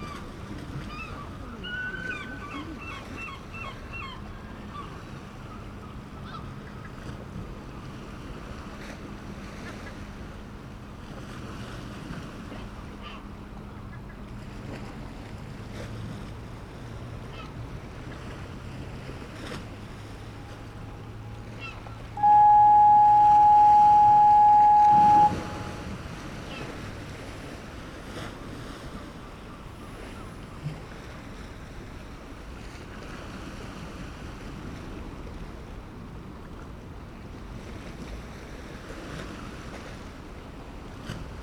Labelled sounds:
European Herring Gull (Larus argentatus)